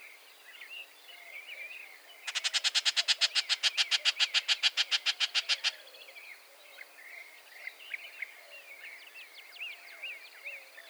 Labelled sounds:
Bullock's Oriole (Icterus bullockii)